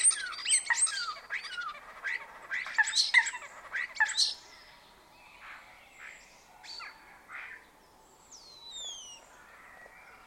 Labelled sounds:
Common Starling (Sturnus vulgaris)
- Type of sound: song